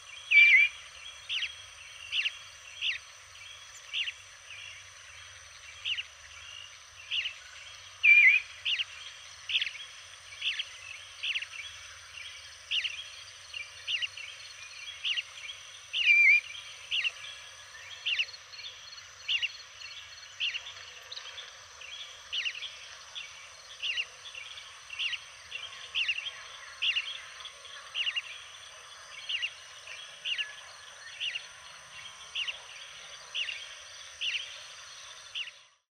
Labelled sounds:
Eastern Bluebird (Sialia sialis)
- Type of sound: call